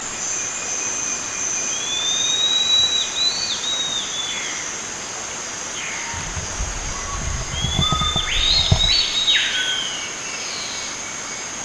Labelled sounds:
Hairy-crested Antbird (Rhegmatorhina melanosticta)
- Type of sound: song
- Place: Manú Province, Madre de Dios, Peru
- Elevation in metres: 440
- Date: 2014-06-10 15:00
- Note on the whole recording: Natural vocalization from terra firme forest